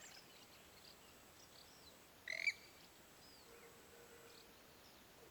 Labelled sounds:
Western Swamphen (Porphyrio porphyrio)
- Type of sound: call
- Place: Marjal dels Moros (Sagunt), Valencia, Comunidad Valenciana, Spain
- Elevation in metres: 0
- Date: 2020-06-30 10:32